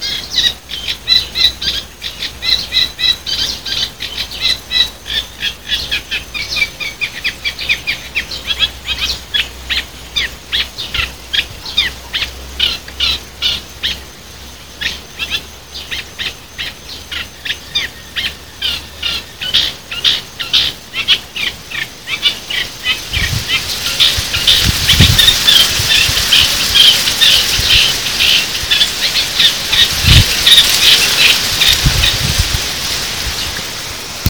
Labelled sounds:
Eurasian Reed Warbler (Acrocephalus scirpaceus)
- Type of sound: song